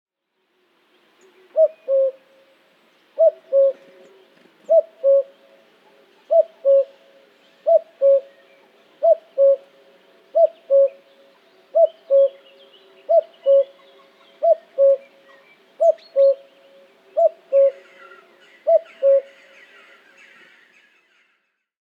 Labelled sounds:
Common Cuckoo (Cuculus canorus)
- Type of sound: song
- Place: Sala Municipality, Västmanland County, Sweden
- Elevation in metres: 60
- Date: 2022-06-04 08:00